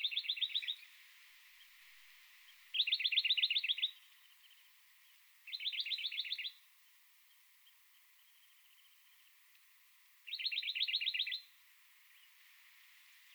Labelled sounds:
Oak Titmouse (Baeolophus inornatus)
- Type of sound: song